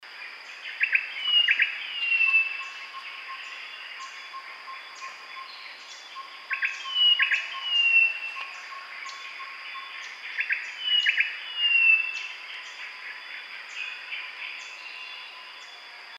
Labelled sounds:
Bocage's Bushshrike (Chlorophoneus bocagei)
- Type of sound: call
- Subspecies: jacksoni
- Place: Zimmerman Plot, Kakamega Forest, Kenya
- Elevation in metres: 1600
- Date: 2018-11-23 15:22